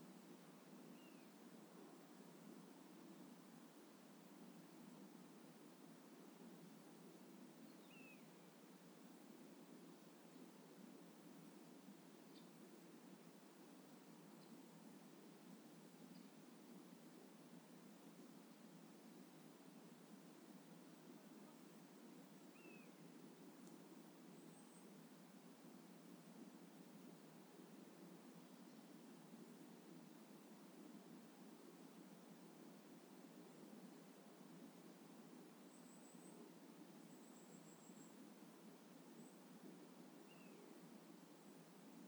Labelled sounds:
Goldcrest (Regulus regulus)
- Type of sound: call